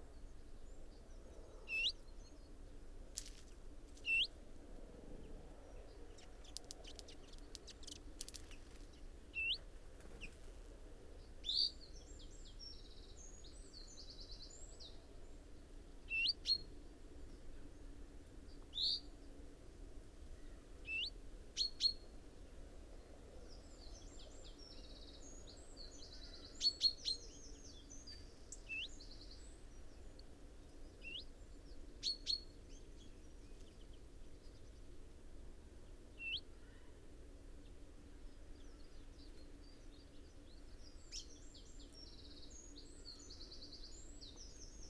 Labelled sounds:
Willow Warbler (Phylloscopus trochilus)
- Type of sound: call